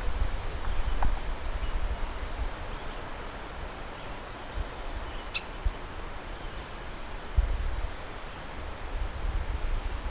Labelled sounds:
American Redstart (Setophaga ruticilla)
- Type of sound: song